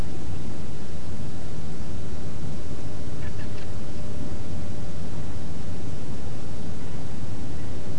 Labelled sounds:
Fieldfare (Turdus pilaris)
- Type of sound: nocturnal flight call
- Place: Wellerlooi, Bergen, Limburg, Netherlands
- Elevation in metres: 20
- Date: 2024-04-02 01:33